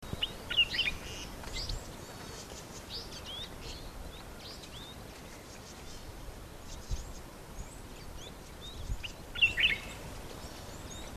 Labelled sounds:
Dark-capped Bulbul (Pycnonotus tricolor)
- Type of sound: call
- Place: Lake Nakuru National Park, Kenya
- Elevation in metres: 1760
- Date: 2012-02-11